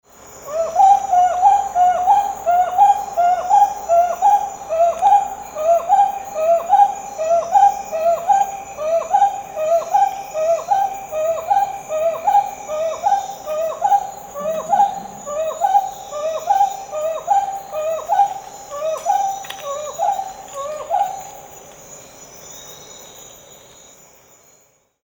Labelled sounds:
Marbled Wood Quail (Odontophorus gujanensis)
- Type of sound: canto
- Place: Núcleo da VALE - Carajás, Parauapebas-PA, Pará, Brazil
- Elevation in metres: 670
- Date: 2017-05-12 18:30
- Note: habitat:Amazônia - Centro Xingu; recorder:Sony PCM-M10; microphone:Não; volume setting:6.; weather:Ensolarado